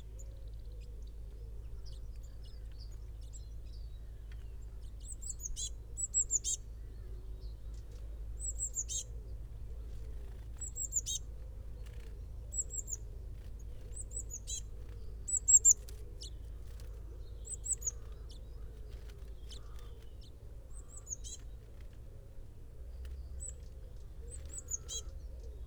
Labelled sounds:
Eurasian Blue Tit (Cyanistes caeruleus)